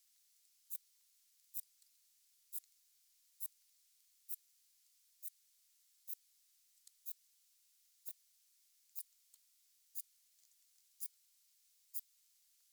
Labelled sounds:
Sickle-bearing Bush-cricket (Phaneroptera falcata)